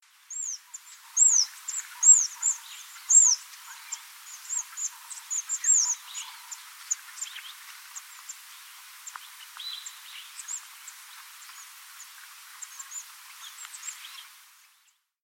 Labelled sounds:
Swee Waxbill (Coccopygia melanotis)
- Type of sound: call
- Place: Sibuya Private Reserve, Port Alfred, Western District, Eastern Cape, South Africa
- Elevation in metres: 40
- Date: 2017-06-05 08:28